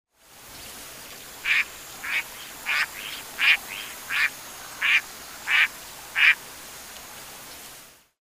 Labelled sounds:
Mottled Duck (Anas fulvigula)
- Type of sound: flight call
- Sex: female, male
- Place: River Lakes Conservation Area near Viera, Brevard Co, Florida, United States
- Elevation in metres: 0
- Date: 2019-02-11 16:13
- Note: male/female pair took flight, female louder call, they are pure at this location